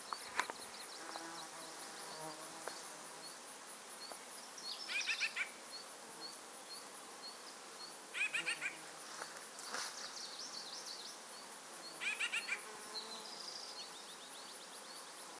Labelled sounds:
White-winged Grosbeak (Mycerobas carnipes)
- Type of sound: call